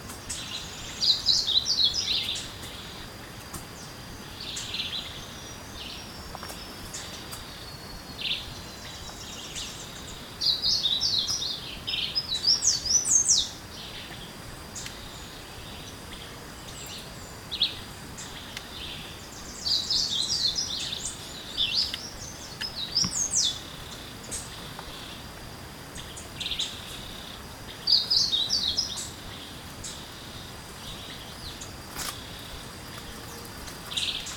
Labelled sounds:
Blackish-blue Seedeater (Amaurospiza moesta)
- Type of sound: song
- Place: PP Urugua-i, Misiones, Argentina
- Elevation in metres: 320
- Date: 2018-12-02 09:30